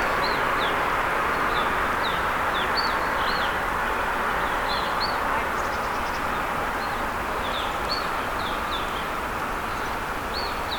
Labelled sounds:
Evening Grosbeak (Hesperiphona vespertina)
- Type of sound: call
- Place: Lake Tahoe State Park, Washoe County, NV, United States
- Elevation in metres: 2130
- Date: 2012-10-18
- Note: Flight call types 1 and 2